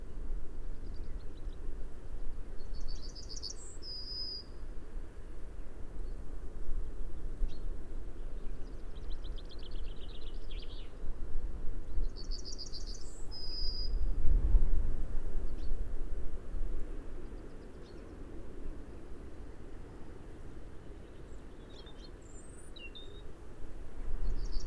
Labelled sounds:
Yellowhammer (Emberiza citrinella)
- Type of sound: song
- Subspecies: citrinella
- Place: Ryedale District, (near West Lutton), North Yorkshire, England, United Kingdom
- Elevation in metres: 100
- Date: 2019-03-11 07:03